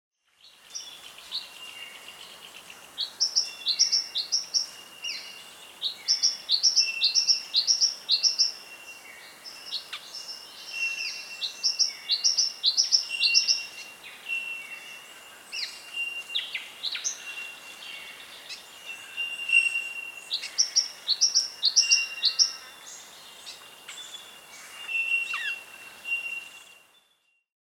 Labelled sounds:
Brown Gerygone (Gerygone mouki)
- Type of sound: call, song
- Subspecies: richmondi
- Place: Tanja, Bega Valley Shire Council, New South Wales, Australia
- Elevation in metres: 20
- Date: 2020-07-08 08:30
- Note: Foraging